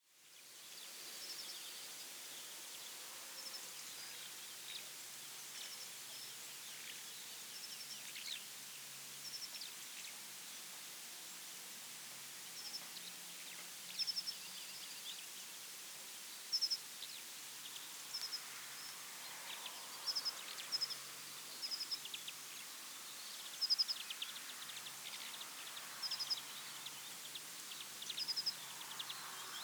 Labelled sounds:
Dunnock (Prunella modularis)
- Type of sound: flight call
- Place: Payra-sur-l'Hers, Aude, Occitanie, France
- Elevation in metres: 260
- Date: 2019-10-24 10:20